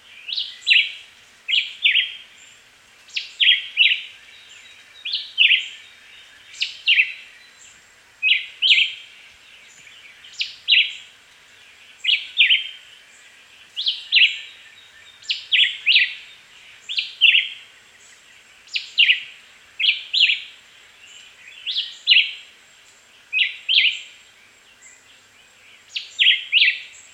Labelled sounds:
Black-whiskered Vireo (Vireo altiloquus)
- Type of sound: song